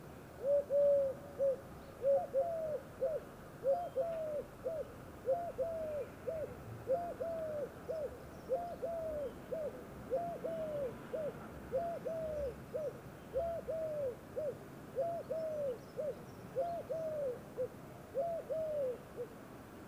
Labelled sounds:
Eurasian Collared Dove (Streptopelia decaocto)
- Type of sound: song
- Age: adult
- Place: IJsselstein, IJsselstein, Utrecht, Netherlands
- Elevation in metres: 0
- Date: 2020-06-01 07:30